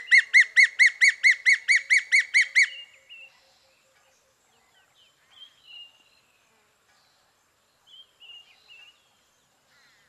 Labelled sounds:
Dark Chanting Goshawk (Melierax metabates)
- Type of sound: call